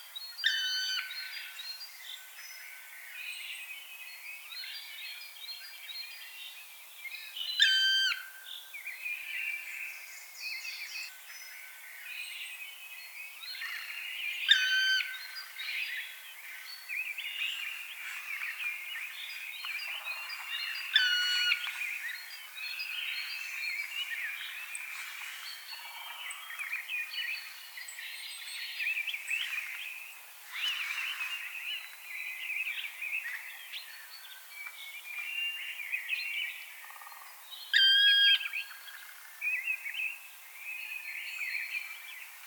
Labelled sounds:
Black Woodpecker (Dryocopus martius)